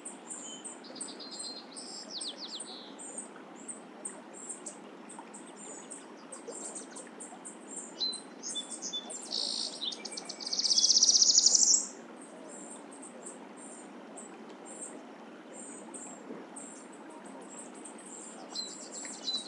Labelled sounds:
Northern Parula (Setophaga americana)
- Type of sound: song